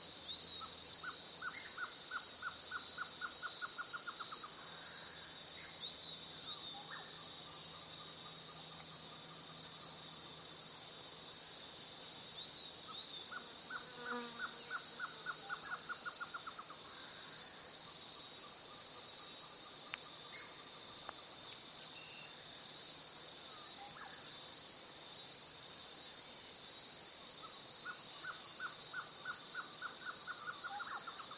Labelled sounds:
Great Antshrike (Taraba major)
- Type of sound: song